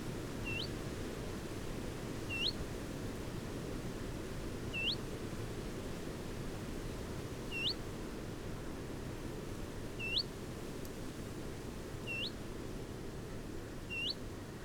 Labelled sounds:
Willow Warbler (Phylloscopus trochilus)
- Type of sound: call